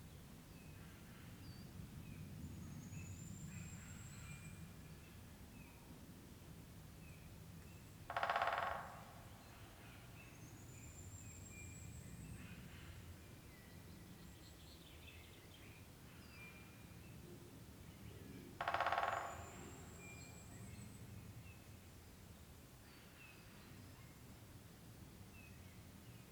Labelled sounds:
Great Spotted Woodpecker (Dendrocopos major)
- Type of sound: drumming